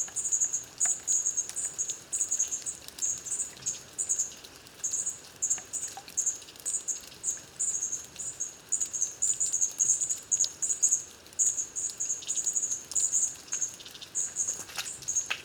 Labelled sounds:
Tasmanian Scrubwren (Sericornis humilis)
- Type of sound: call